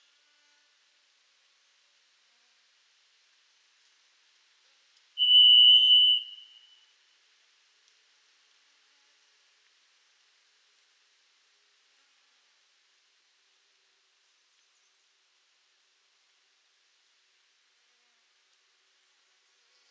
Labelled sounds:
Varied Thrush (Ixoreus naevius)
- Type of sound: song